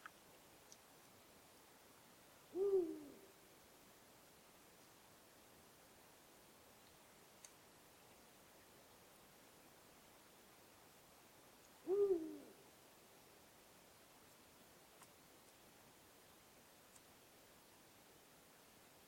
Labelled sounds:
Eurasian Eagle-Owl (Bubo bubo)
- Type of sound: song